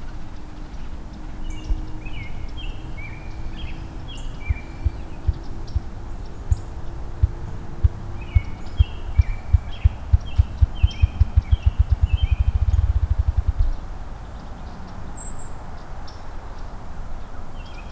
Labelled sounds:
Ruffed Grouse (Bonasa umbellus)
- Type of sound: drumming